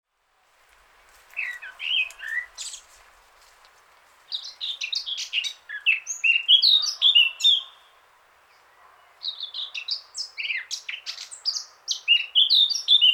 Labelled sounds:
Eurasian Blackcap (Sylvia atricapilla)
- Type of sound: imitation, song
- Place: Gmina Lipowiec Kościelny (near Mlawa), Mława County, Masovian Voivodeship, Poland
- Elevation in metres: 140
- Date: 2014-07-07 04:00